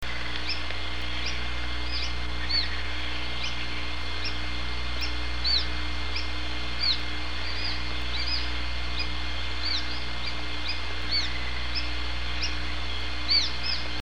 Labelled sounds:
Silvery-flanked Antwren (Myrmotherula luctuosa)
- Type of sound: calls
- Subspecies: luctuosa
- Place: Parque Dois Irmãos, Recife, Pernambuco, Brazil
- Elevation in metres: 0
- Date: 2003-06-01 9:00
- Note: A couple at ground very excited